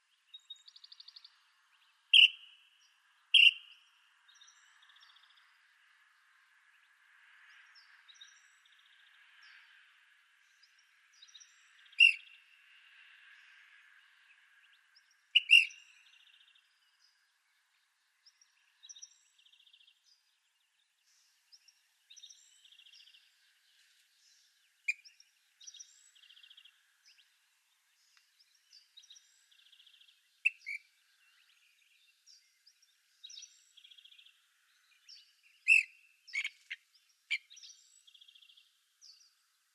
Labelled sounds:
Ash-throated Flycatcher (Myiarchus cinerascens)
- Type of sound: call